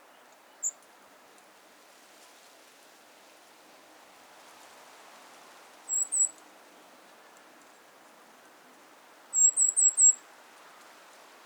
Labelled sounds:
Common Firecrest (Regulus ignicapilla)